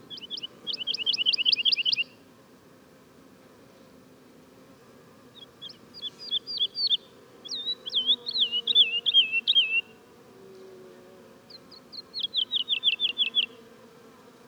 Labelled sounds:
Woodlark (Lullula arborea)
- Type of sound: song